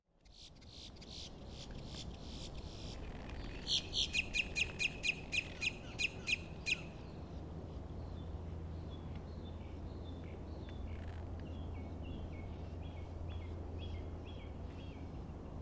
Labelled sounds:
Boat-tailed Grackle (Quiscalus major)
- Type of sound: song
- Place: Markham Park, Broward County, Florida, United States
- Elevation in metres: 1
- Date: 2016-04-26 10:05
- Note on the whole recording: Bird singing on a small tree along a canal